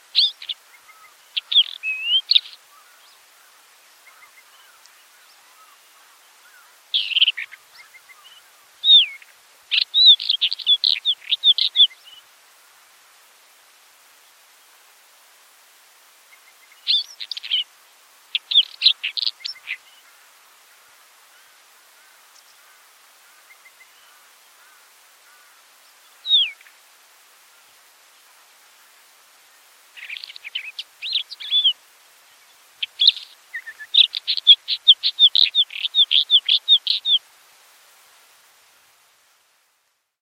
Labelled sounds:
Capped Wheatear (Oenanthe pileata)
- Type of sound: song